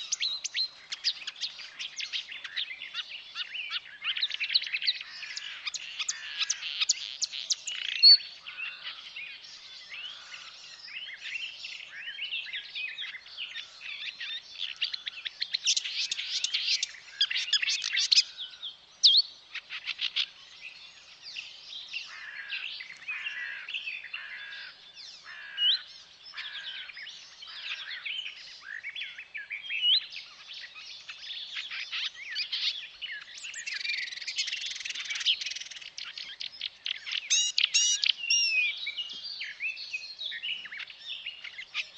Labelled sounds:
Marsh Warbler (Acrocephalus palustris)
- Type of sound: song